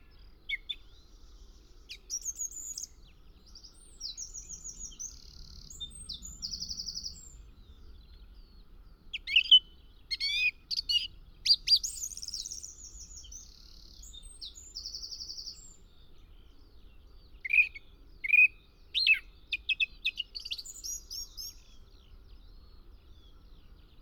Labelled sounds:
Song Thrush (Turdus philomelos)
- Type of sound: song